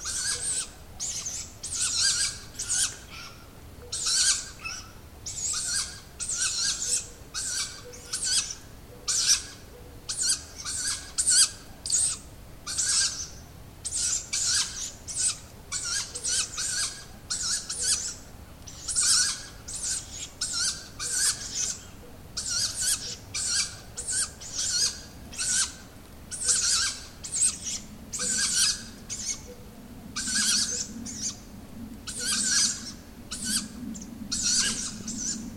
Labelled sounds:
Tawny Owl (Strix aluco)
- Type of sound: begging call